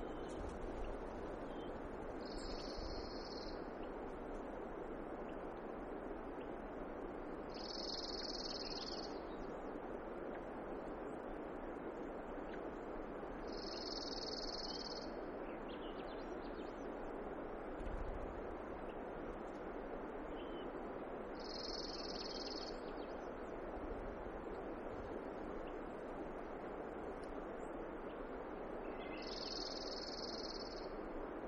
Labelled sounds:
Orange-crowned Warbler (Leiothlypis celata)
- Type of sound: song